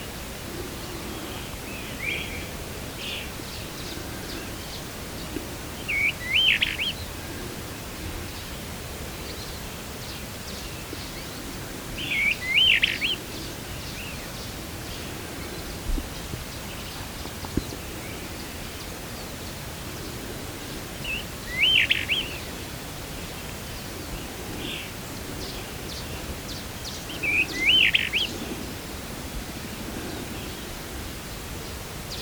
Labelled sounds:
Highland Elaenia (Elaenia obscura)
- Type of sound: dawn song